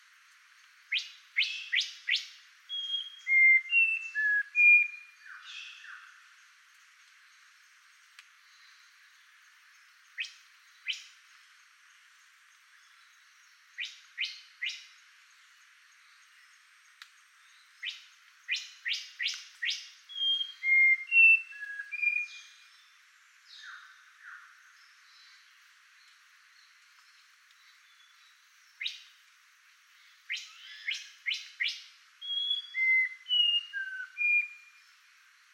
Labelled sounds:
Melodious Babbler (Malacopteron palawanense)
- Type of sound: song
- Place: Iwahig, Palawan, Philippines
- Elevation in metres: 20
- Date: 2016-05-14 08:00